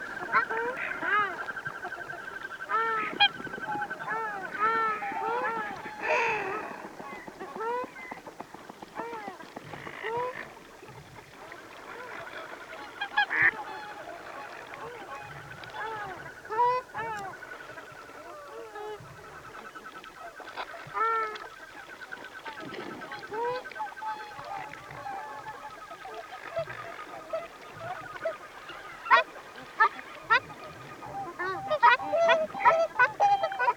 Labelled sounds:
Common Goldeneye (Bucephala clangula)
- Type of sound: wingbeats
- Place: Tudevtei, Zavkhan, Mongolia
- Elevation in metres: 1700
- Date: 2022-09-07 08:00